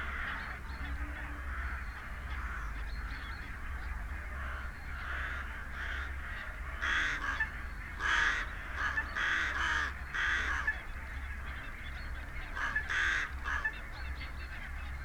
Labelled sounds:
Rook (Corvus frugilegus)